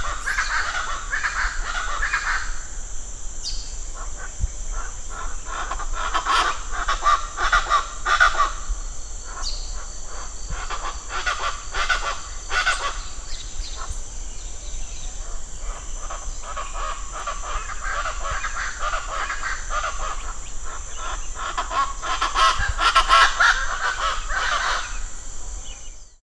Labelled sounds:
Speckled Chachalaca (Ortalis guttata)
- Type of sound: song?